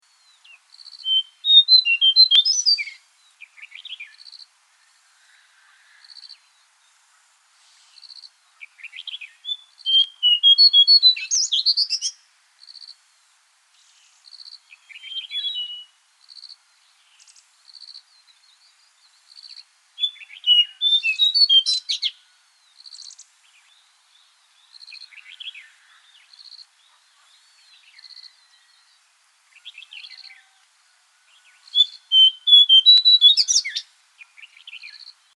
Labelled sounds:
Lesser Shortwing (Brachypteryx leucophris)
- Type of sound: song
- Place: Nam Bian, Vietnam